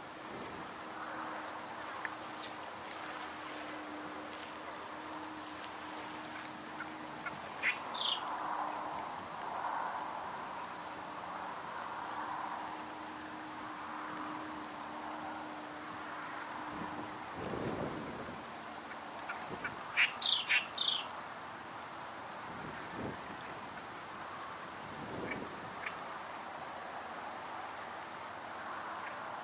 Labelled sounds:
Clamorous Reed Warbler (Acrocephalus stentoreus)
- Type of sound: song